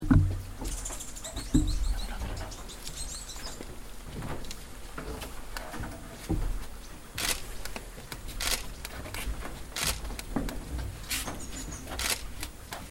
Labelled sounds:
Olive-bellied Sunbird (Cinnyris chloropygius)
- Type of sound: song
- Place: Lobeke National Park, Petite savanna, Cameroon
- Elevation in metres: 420
- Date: 2019-03-13 10:00
- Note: Breeding pair seen and heard in the edge in front of the platform in Petite savanna, mainly on canopy and understory. Male doing complex display courtship movements with his wings. Recording distance was 6 meters